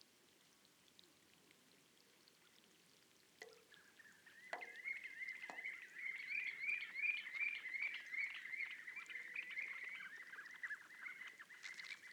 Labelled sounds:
Common Ringed Plover (Charadrius hiaticula)